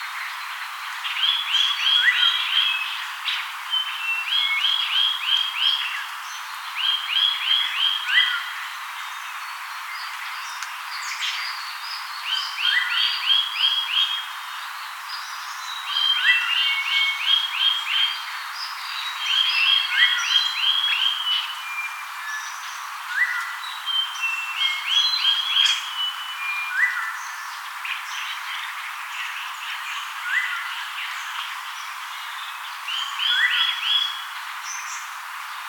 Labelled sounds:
Black-collared Apalis (Oreolais pulcher)
- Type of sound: song
- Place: Agoro Agu Forest Reserve, Lamwo, Northern Region, Uganda
- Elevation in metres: 1950
- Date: 2016-08-08 07:00